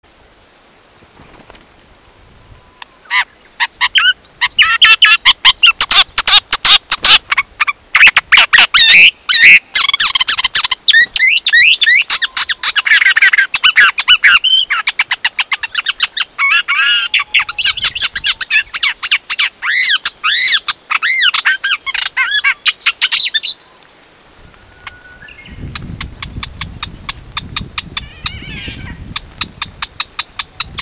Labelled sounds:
Thick-billed Warbler (Arundinax aedon)
- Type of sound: song
- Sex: male
- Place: Khasanskiy rayon, Primorskiy kray, Russian Federation
- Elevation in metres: 130
- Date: 2015-05-28 07:00